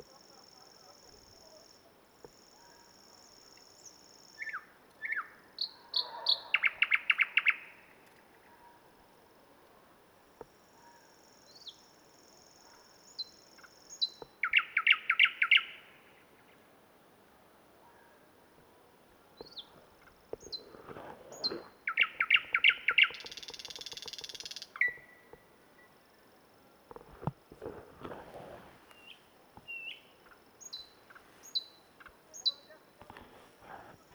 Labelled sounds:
Thrush Nightingale (Luscinia luscinia)
- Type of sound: song